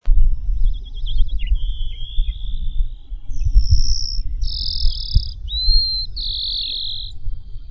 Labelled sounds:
Plain-colored Seedeater (Catamenia inornata)
- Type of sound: song
- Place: Lake Junin (Junin), Peru
- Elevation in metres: 4100
- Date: 2010-02-21
- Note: singing from a fence post